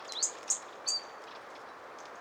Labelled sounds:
Common Chiffchaff (Phylloscopus collybita)
- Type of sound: call
- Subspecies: tristis
- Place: Herblay, Val-d'Oise, Île-de-France, France
- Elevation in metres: 20
- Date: 2020-11-28 08:00